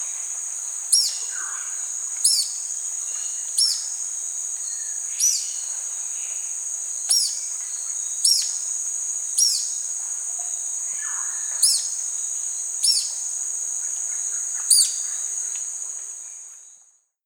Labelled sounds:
Orange-eyed Flatbill (Tolmomyias traylori)
- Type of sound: call
- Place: Sani Lodge, Sucumbíos, Ecuador
- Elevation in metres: 240
- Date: 2019-05-30 16:00